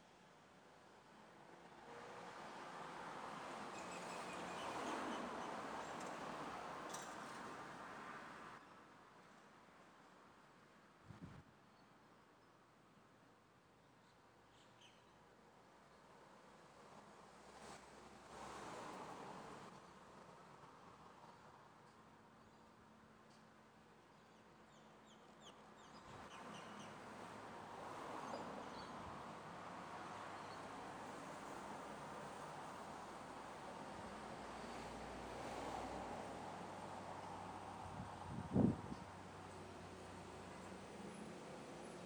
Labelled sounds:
Common Myna (Acridotheres tristis)
- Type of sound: song